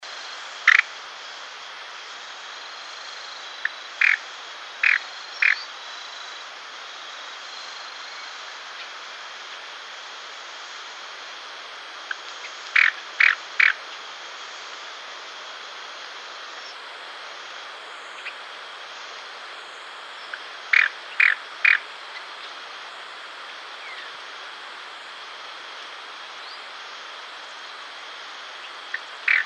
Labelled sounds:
Ochre-faced Tody-Flycatcher (Poecilotriccus plumbeiceps)